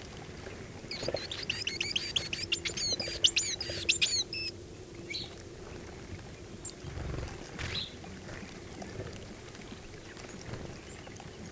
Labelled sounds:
Arctic Redpoll (Acanthis hornemanni)
- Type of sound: song